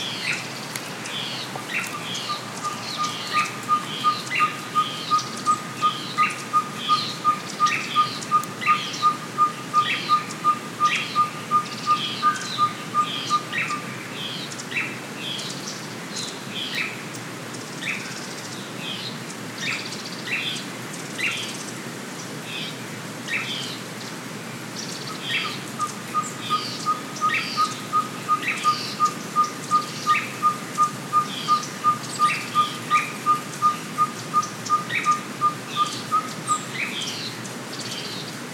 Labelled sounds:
Ferruginous Pygmy Owl (Glaucidium brasilianum)
- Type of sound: song